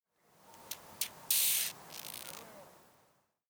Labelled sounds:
Iberian Banded Grasshopper (Arcyptera tornosi)
- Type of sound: calling song
- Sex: male
- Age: adult
- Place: Puerto de la Fuenfria, Revenga, Segovia, Castilla y León, Spain
- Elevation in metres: 1800
- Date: 2017-07-14 13:55
- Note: Same as XC779094. Temperature unknown. High-pass filtered. dr100 mkIII + me66